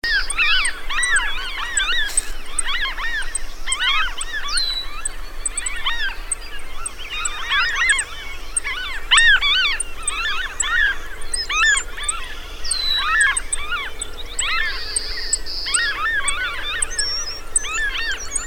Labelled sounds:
Franklin's Gull (Leucophaeus pipixcan)
- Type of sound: call
- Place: 3 km south of Fishing Lake, SK, Canada
- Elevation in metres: 3
- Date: 2013-05-19 08:03